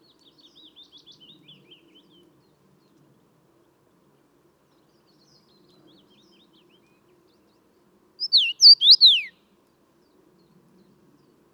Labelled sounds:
Common Rosefinch (Carpodacus erythrinus)
- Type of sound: song